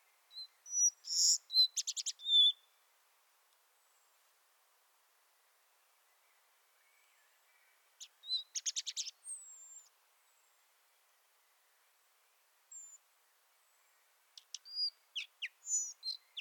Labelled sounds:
Collared Flycatcher (Ficedula albicollis)
- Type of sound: song
- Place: Dagghagen, Gotland, Sweden
- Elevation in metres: 30
- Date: 2015-05-24 17:49